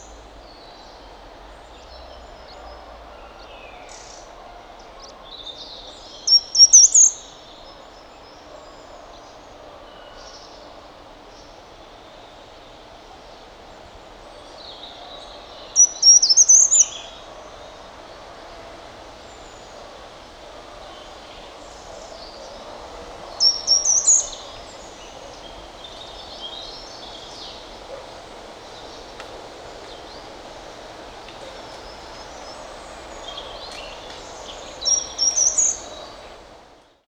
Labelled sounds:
Short-toed Treecreeper (Certhia brachydactyla)
- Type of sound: song